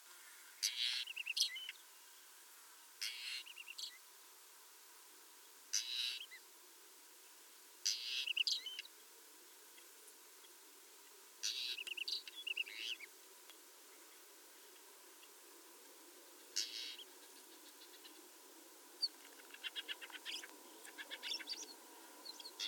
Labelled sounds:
Northern Wheatear (Oenanthe oenanthe)
- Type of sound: song
- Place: Arrondissement de Saint-Jean-de-Maurienne (near Val-Cenis), Savoie, Auvergne-Rhône-Alpes, France
- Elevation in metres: 2100
- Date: 2022-05-29 07:30